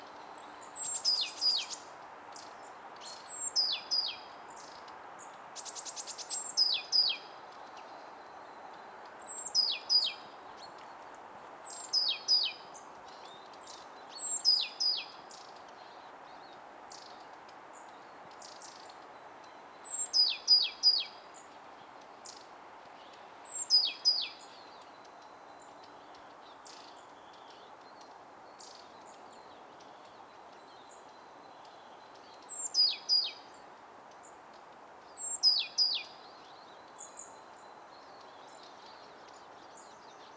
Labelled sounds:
Great Tit (Parus major)
- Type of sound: call
- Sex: male
- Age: adult
- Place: Wingert, Schlins, Vorarlberg, Austria
- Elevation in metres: 550
- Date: 2021-02-03 09:30